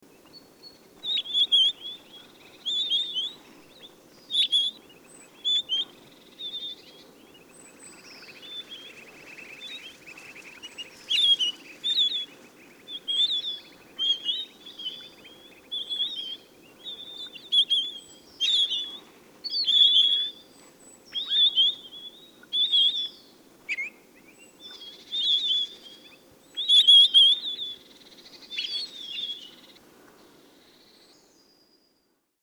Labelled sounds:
Pine Grosbeak (Pinicola enucleator)
- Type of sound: call
- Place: Skövde skjutfält, Västra Götaland County, Sweden
- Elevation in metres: 130
- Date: 2013-02-23 09:09
- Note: Calls from a flock about 40 birds